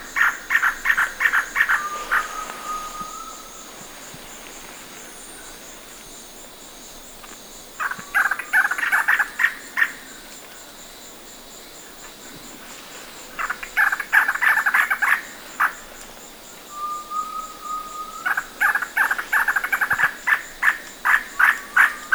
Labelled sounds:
Bananal Antbird (Cercomacra ferdinandi)
- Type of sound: canto